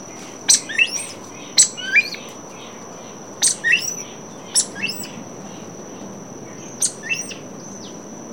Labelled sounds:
Groove-billed Ani (Crotophaga sulcirostris)
- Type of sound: call
- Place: Manabí: 1 km N Río Ayampe, Ecuador
- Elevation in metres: 10
- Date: 2017-11-16 07:00
- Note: Dry scrub on a hillside; one of group of c. 10 birds